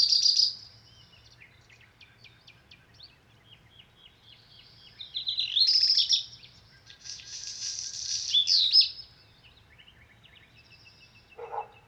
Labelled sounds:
Black Redstart (Phoenicurus ochruros)
- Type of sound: song